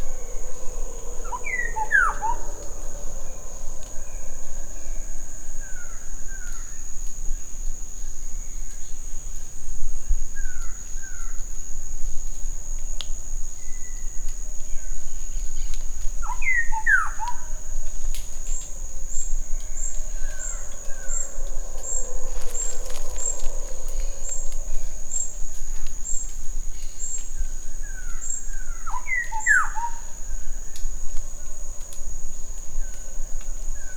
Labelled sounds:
Black-bellied Wren (Pheugopedius fasciatoventris)
- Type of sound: song